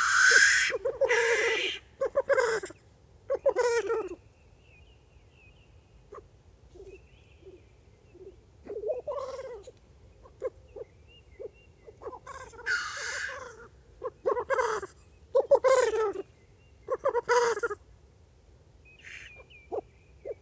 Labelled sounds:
Black Grouse (Lyrurus tetrix)
- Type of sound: song